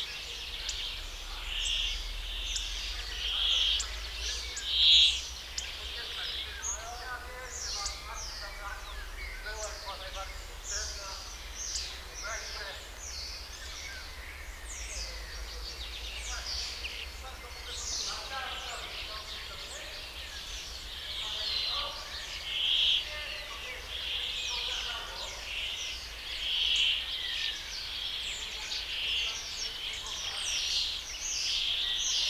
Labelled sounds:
Brambling (Fringilla montifringilla)
- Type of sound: song